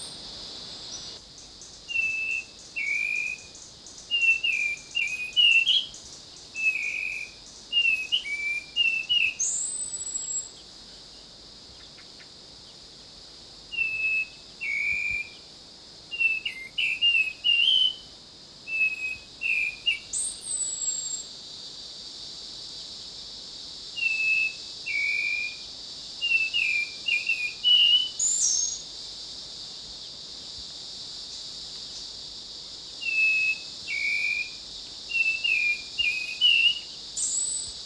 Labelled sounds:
Guadalcanal Thrush (Zoothera turipavae)
- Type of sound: song